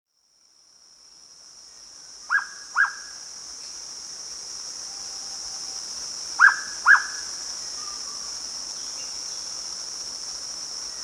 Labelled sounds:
Hooded Pitta (Pitta sordida)
- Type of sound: song
- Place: Danum Valley, Sabah, Borneo, Malaysia
- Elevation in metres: 240